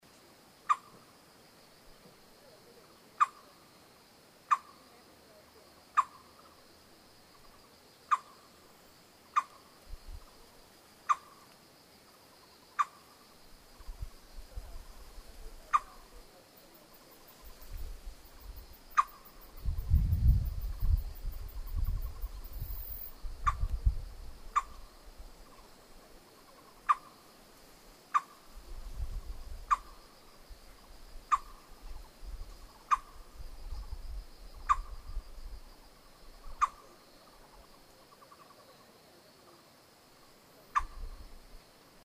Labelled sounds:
Taiwan Barbet (Psilopogon nuchalis)
- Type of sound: call
- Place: Hengchun Township, Pingtung County, Taiwan Province, Taiwan
- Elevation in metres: 190
- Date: 2014-09-10 08:03